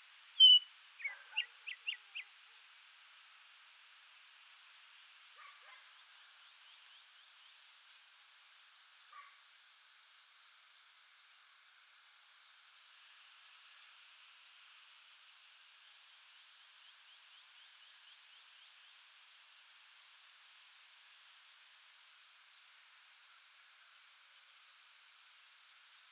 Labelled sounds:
Black-striped Sparrow (Arremonops conirostris)
- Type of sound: song